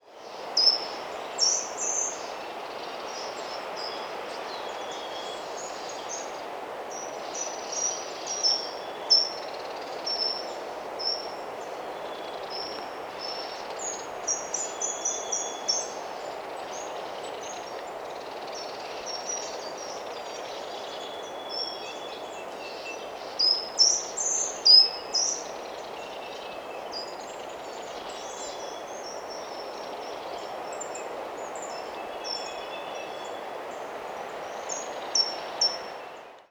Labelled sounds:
Short-toed Treecreeper (Certhia brachydactyla)
- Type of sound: call, song
- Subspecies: harterti
- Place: Pozantı, Adana, Turkey
- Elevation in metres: 1700
- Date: 2020-12-17 11:05